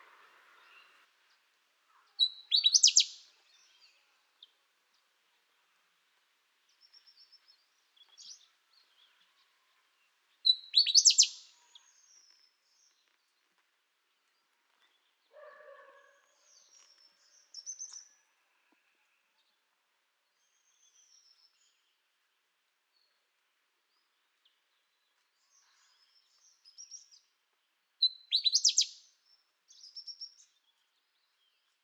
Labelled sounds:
Pale-footed Bush Warbler (Urosphena pallidipes)
- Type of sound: song